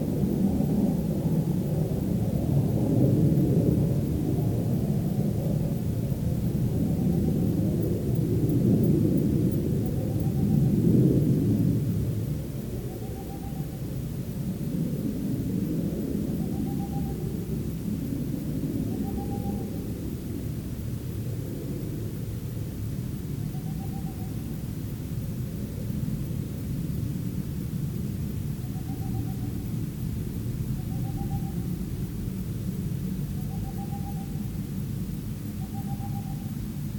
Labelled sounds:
Boreal Owl (Aegolius funereus)